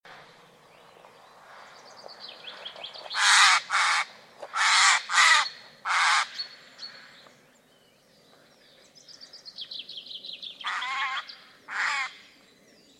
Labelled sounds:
Eurasian Jay (Garrulus glandarius)
- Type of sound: alarm call
- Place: Kålsö NR, Mörkö, Stockholms län, Sweden
- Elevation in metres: 0
- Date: 2016-03-28 09:00
- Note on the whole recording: SNR 54dB(ISO/ITU) (regular call) SNR 36dB(ISO/ITU) (unusual call) Regular call 00:00, more unusual song like call 00:28-